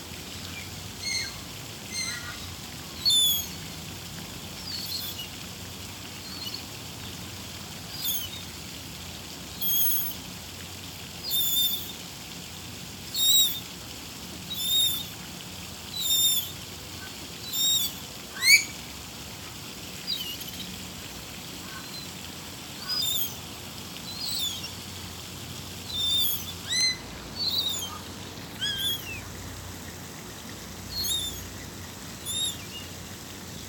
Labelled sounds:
Dusky Moorhen (Gallinula tenebrosa)
- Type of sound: begging call